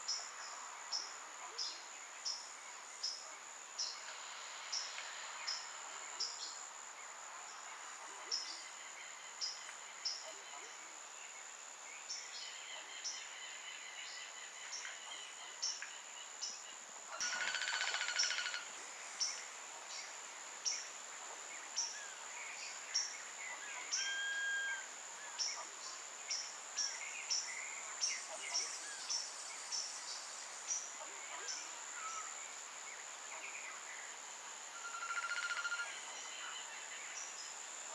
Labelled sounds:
Sunbittern (Eurypyga helias)